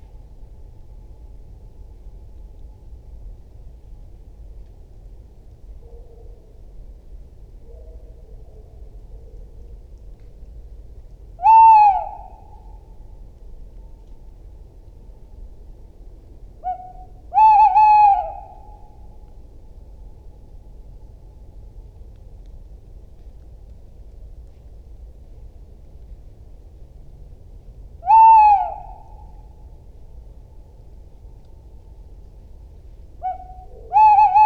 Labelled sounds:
Tawny Owl (Strix aluco)
- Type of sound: song